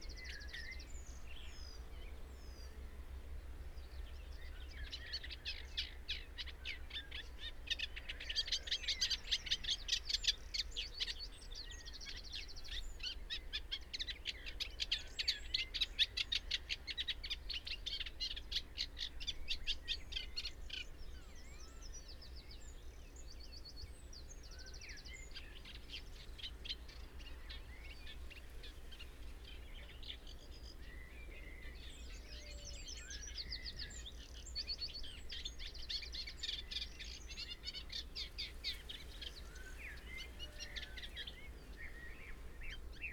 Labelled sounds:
Eurasian Reed Warbler (Acrocephalus scirpaceus)
- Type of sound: song